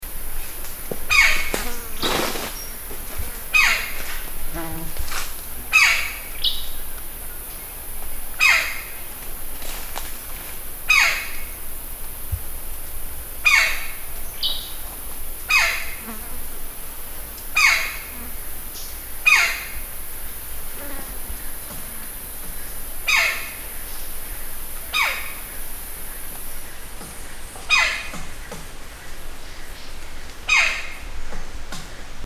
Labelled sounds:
White-bellied Woodpecker (Dryocopus javensis)
- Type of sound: call
- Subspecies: feddeni
- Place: Seima Biodiversity Conservation Area - trails behind HQ, Cambodia
- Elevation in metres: 120
- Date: 2012-03-17 11:00
- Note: Natural calls whilst feeding. Pari seen but sex of bird calling not determined